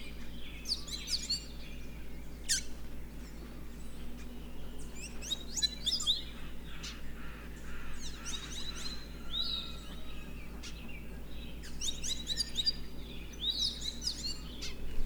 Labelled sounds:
Carib Grackle (Quiscalus lugubris)
- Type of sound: song